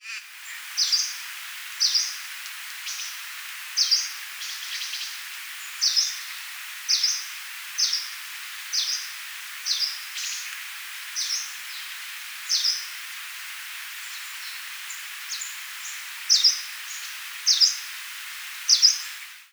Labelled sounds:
Hume's Leaf Warbler (Phylloscopus humei)
- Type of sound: call
- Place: Tamga, Jety - Oguz, Issyk-Kul Region, Kyrgyzstan
- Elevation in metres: 1600
- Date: 2022-08-21 07:00